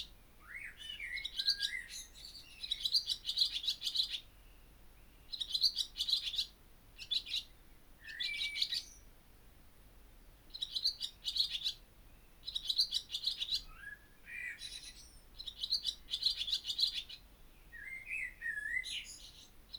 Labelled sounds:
Barn Swallow (Hirundo rustica)
- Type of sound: song